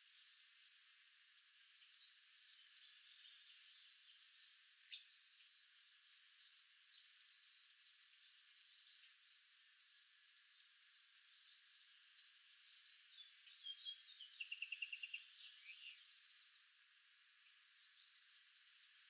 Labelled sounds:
Willow Flycatcher (Empidonax traillii)
- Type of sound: song